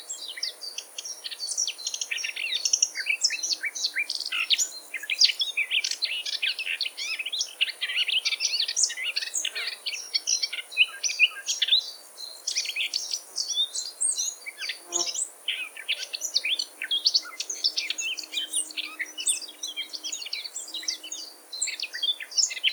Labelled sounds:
Garden Warbler (Sylvia borin)
- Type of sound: song